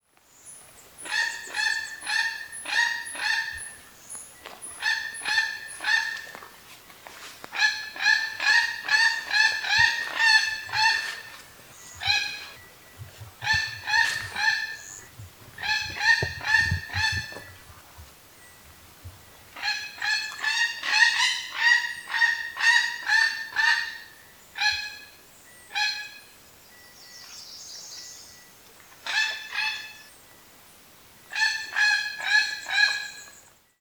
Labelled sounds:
Plate-billed Mountain Toucan (Andigena laminirostris)
- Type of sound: call
- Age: adult
- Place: Las Pampas (near San Francisco de las Pampas), Sigchos, Cotopaxi, Ecuador
- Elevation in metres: 2300
- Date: 2023-07-13 12:00